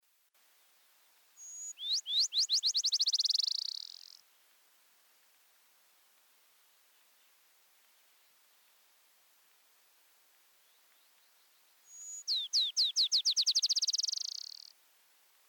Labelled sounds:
Black-chinned Sparrow (Spizella atrogularis)
- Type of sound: song
- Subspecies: cana
- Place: Santa Ana River Valley, San Bernardino Mountains, United States
- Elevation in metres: 1800
- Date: 2001-06-03 07:15